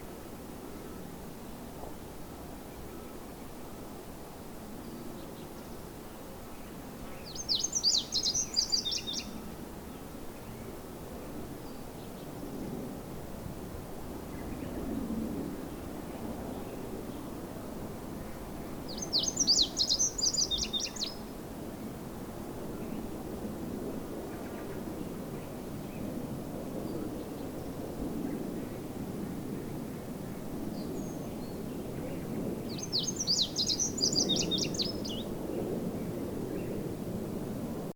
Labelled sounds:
Indigo Bunting (Passerina cyanea)
- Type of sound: song